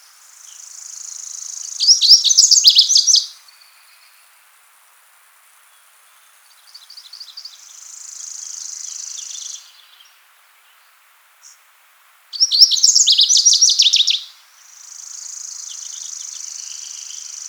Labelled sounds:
Lazuli Bunting (Passerina amoena)
- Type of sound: song
- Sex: male
- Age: adult
- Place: S Fork Toats Coulee Road, Okanogan County, Washington, United States
- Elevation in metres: 1400
- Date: 2020-06-19 11:23
- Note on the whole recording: Habitat mostly grassy slope with interspersed islands of brush